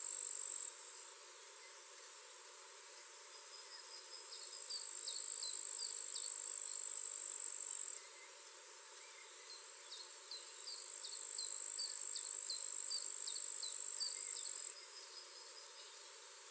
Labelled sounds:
Common Chiffchaff (Phylloscopus collybita)
- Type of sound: song